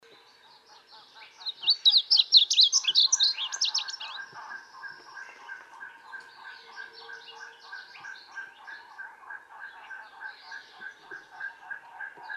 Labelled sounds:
Varied Bunting (Passerina versicolor)
- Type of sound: song
- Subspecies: dickeyae
- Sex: male
- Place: Minas Nuevas, Álamos, Sonora, Mexico
- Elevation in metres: 400
- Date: 2018-05-15 05:50
- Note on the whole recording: adult male; second individual recorded today; Arroyo Aguamarina